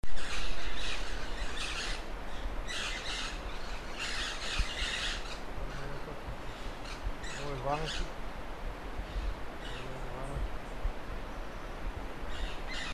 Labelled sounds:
White-breasted Parakeet (Pyrrhura albipectus)
- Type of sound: call
- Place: Bombuscaro, Zamora-Chinchipe, Ecuador
- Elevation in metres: 1000
- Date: 2006-10-19 10:00